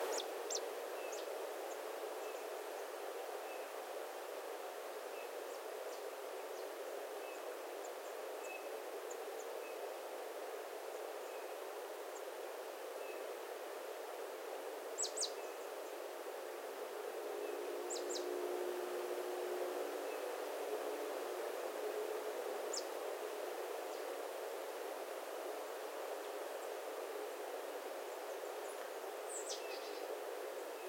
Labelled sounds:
Marsh Tit (Poecile palustris)
- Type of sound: call
- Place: Siebentischwald, Augsburg, Bavarian Swabia, Bavaria(negra I), Germany
- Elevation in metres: 500
- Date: 2016-01-19 14:30